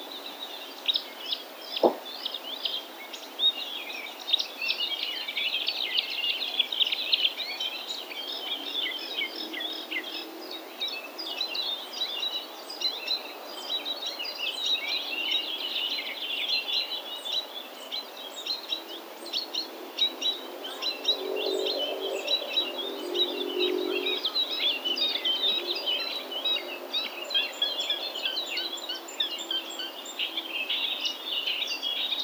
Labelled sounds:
Marsh Warbler (Acrocephalus palustris)